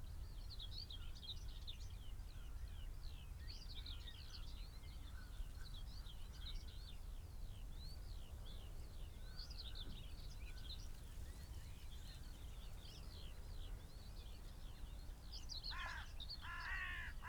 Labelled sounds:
Common Whitethroat (Curruca communis)
- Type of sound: song